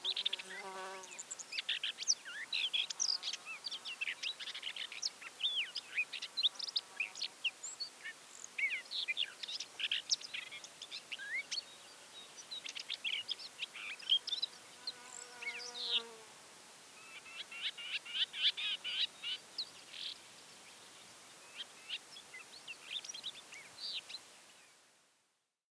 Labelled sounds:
Common Whitethroat (Curruca communis)
- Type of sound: song